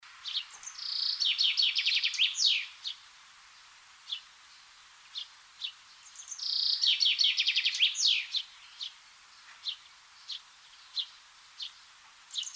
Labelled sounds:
Common Chaffinch (Fringilla coelebs)
- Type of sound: song
- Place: Mammendorf, Oberbayern, Bayern, Germany
- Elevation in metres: 550
- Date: 2017-06-18 08:00
- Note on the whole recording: Part 1/3 of recording. See XC381416, XC381418 and XC381419. Editing: High-pass filter, cutoff frequency 1kHz, some amplification. Equipment: Olympus WS-822 digital recorder with Audio-technica ATR 6550 shotgun